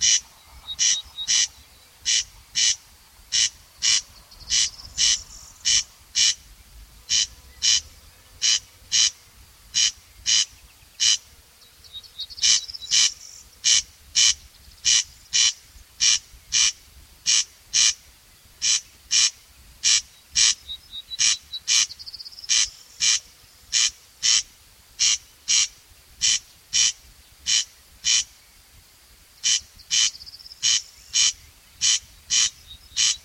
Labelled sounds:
Corn Crake (Crex crex)
- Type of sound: song